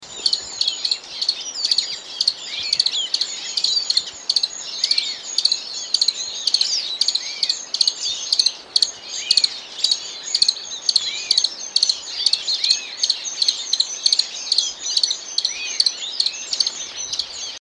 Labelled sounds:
White-throated Treerunner (Pygarrhichas albogularis)
- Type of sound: call
- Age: adult
- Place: PN Tierra del Fuego, Tierra del Fuego, Argentina
- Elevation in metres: 20
- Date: 2020-01-16 10:30